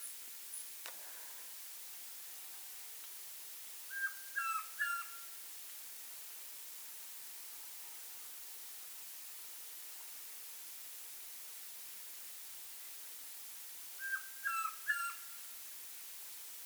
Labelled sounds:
Rusty-tinged Antpitta (Grallaria przewalskii)
- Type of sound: song